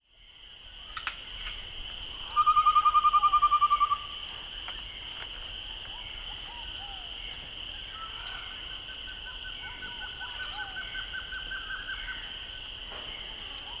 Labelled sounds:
Amazonian Pygmy Owl (Glaucidium hardyi)
- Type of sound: song
- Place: ZF2 km 34, 80km north of Manaus, Brazil
- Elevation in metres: 110
- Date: 2019-04-03 09:20
- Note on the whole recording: Terra firme. Canopy, around the ZF 2- tower